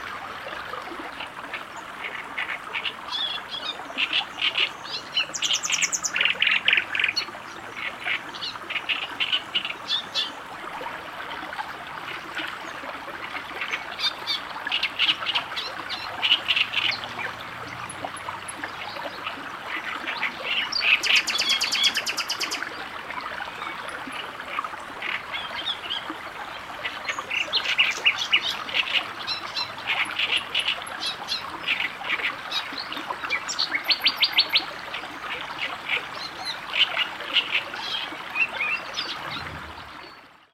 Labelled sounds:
Common Nightingale (Luscinia megarhynchos)
- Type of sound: song